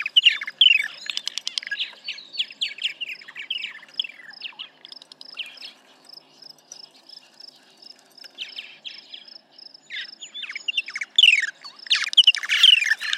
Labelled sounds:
Purple Martin (Progne subis)
- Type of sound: song